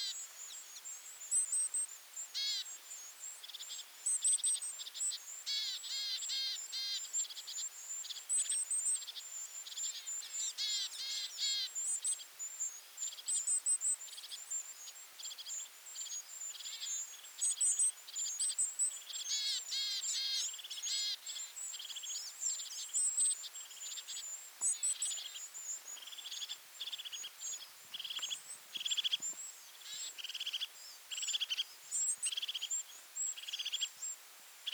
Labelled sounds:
Willow Tit (Poecile montanus)
- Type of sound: call